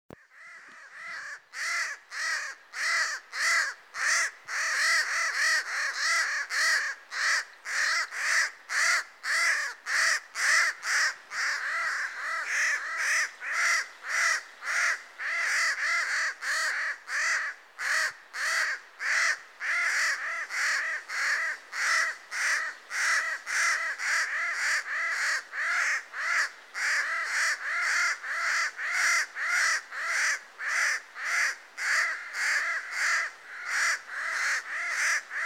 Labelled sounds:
Hispaniolan Palm Crow (Corvus palmarum)
- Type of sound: call
- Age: adult
- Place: Reserva Científica Ebano Verde, Dominican Republic
- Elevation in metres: 1200
- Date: 2023-06-30 18:00